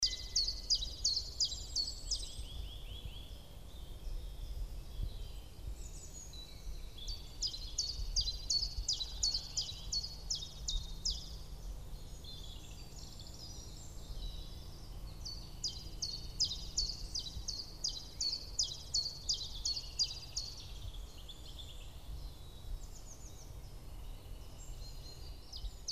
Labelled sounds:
Common Chiffchaff (Phylloscopus collybita)
- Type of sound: song
- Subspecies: collybita
- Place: Elzetterbosch, Vijlen, Zuid-Limburg, Netherlands
- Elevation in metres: 200
- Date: 2009-03-30